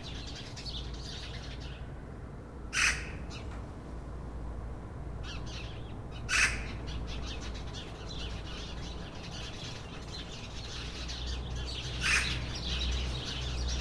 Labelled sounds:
Eurasian Magpie (Pica pica)
- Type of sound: call